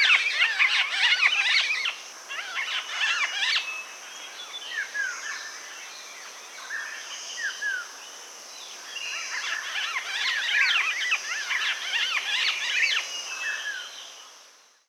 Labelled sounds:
Large Cuckooshrike (Coracina macei)